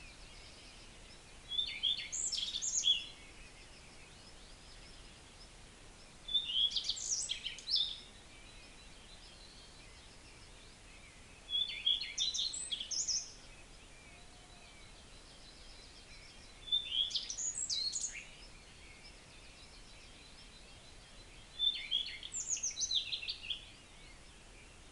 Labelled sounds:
Common Redstart (Phoenicurus phoenicurus)
- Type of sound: Song
- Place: Pian Cansiglio, Italy
- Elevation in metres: 1000
- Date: 2010-05-27